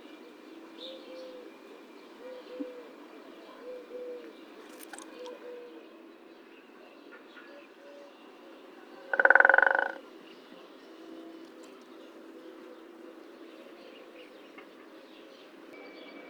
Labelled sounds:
Syrian Woodpecker (Dendrocopos syriacus)